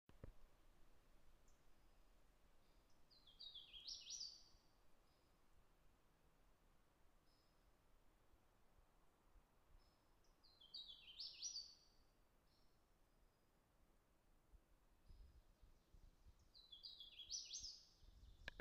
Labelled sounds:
Hooded Warbler (Setophaga citrina)
- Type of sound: song
- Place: Bear Hair Trail, Vogel State Park, GA, United States
- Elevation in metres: 750
- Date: 2017-05-17 18:00